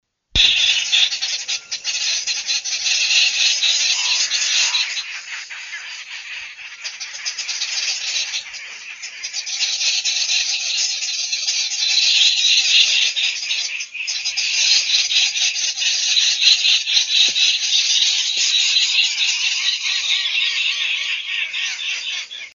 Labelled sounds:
Arrow-marked Babbler (Turdoides jardineii)
- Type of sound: call
- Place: South Luangwa National Park Lodge, Zambia
- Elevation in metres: 510
- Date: 2004-12-05 08:00
- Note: Small flock feeding in low bush